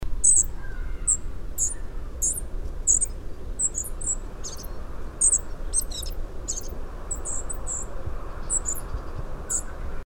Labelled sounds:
Mediterranean Flycatcher (Muscicapa tyrrhenica)
- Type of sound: song
- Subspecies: tyrrhenica
- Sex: male
- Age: adult
- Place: Capraia isola (near Porto), Provincia di Livorno, Toscana, Italy
- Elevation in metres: 10
- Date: 2015-05-28 07:30